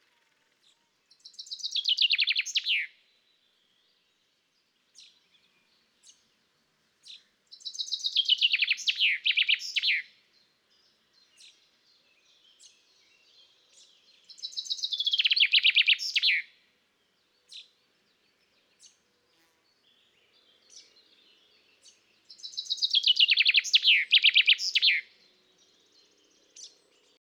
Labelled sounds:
Common Chaffinch (Fringilla coelebs)
- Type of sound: song